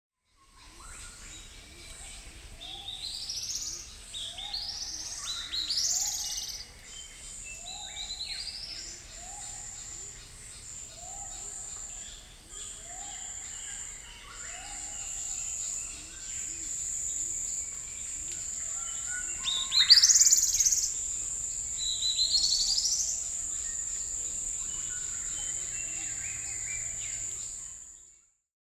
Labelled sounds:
Yellow-breasted Boatbill (Machaerirhynchus flaviventer)
- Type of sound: song
- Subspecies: secundus
- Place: Julatten, Mareeba Shire, Queensland, Australia
- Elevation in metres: 440
- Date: 2020-01-15 09:30